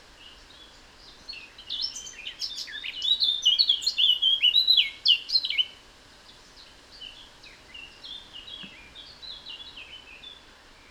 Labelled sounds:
Eurasian Blackcap (Sylvia atricapilla)
- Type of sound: call, song
- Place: Vigneux-de-Bretagne, Loire-Atlantique, Pays de la Loire, France
- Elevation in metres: 50
- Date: 2017-06-05 17:13